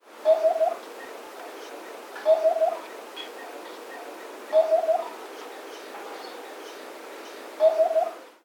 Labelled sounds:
African Hoopoe (Upupa africana)
- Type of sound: call
- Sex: male
- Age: adult
- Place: City of Matlosana (near Klerksdorp), Southern DC, North West, South Africa
- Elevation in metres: 1300
- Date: 2020-05-15 08:30
- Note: Calling in suburban garden